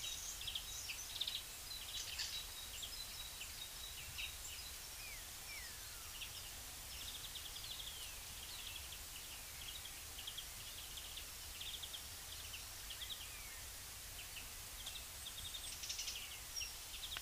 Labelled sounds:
European Greenfinch (Chloris chloris)
- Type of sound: subsong